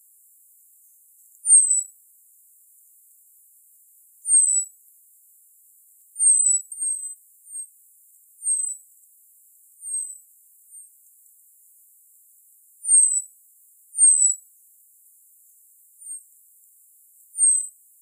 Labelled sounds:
European Robin (Erithacus rubecula)
- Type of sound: call